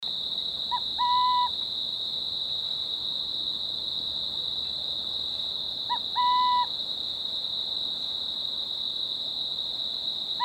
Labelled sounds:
Burrowing Owl (Athene cunicularia)
- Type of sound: call
- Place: Veteran's Oasis Park, Gilbert, Maricopa County, Arizona, United States
- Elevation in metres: 400
- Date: 2014-06-18 20:17